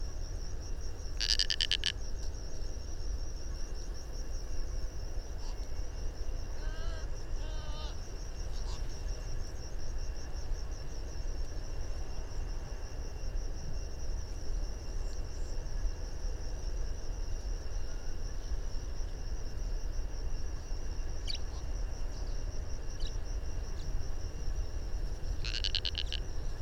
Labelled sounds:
Snail Kite (Rostrhamus sociabilis)
- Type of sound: flight call
- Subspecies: major
- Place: Minatitlán, Veracruz, Mexico
- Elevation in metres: 10
- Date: 2021-01-19 10:00